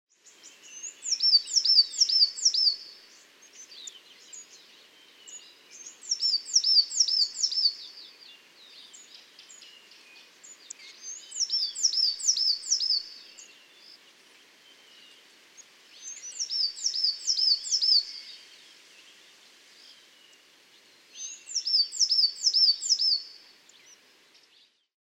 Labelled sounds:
Cabanis's Bunting (Emberiza cabanisi)
- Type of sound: song
- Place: Zambian Guesthouse, Nyika NP, Zambia
- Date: 2017-12-09 10:45